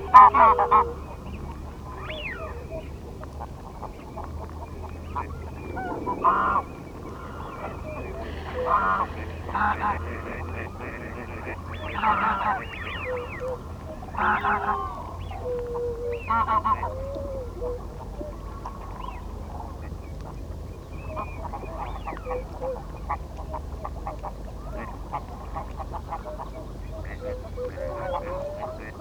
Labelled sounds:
Tundra Swan (Cygnus columbianus)